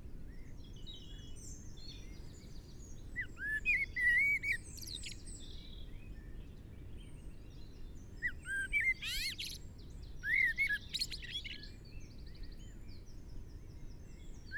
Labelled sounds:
Common Blackbird (Turdus merula)
- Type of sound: song